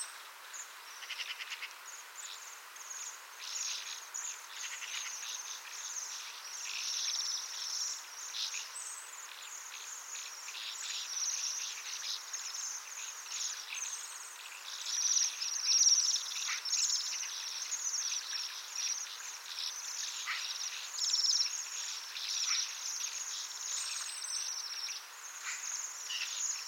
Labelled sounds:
Bohemian Waxwing (Bombycilla garrulus)